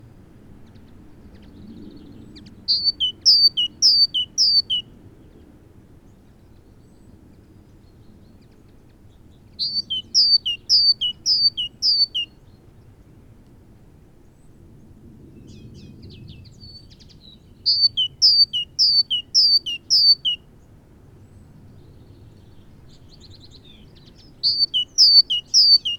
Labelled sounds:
Great Tit (Parus major)
- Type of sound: song
- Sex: male
- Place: Ryedale District (near Helperthorpe), North Yorkshire, England, United Kingdom
- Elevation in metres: 80
- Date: 2014-03-23 06:22